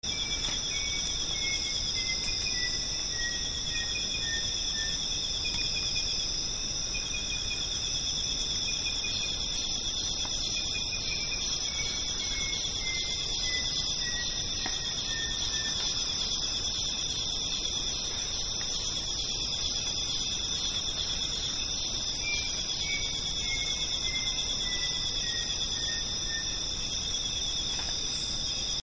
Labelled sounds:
Yellow Longbill (Macrosphenus flavicans)
- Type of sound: song
- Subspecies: flavicans
- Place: Forêt d'Ebogo, Nyong-et-So, Cameroon
- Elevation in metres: 650
- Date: 2012-12-16 08:15